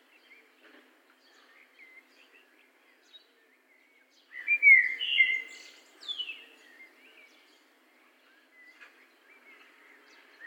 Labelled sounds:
Common Blackbird (Turdus merula)